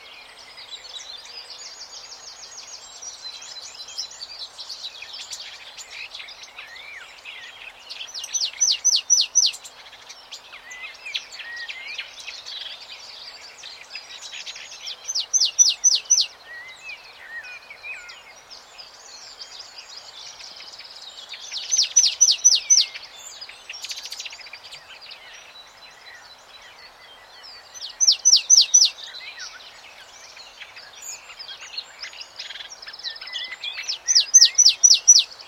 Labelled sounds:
Marsh Tit (Poecile palustris)
- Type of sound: song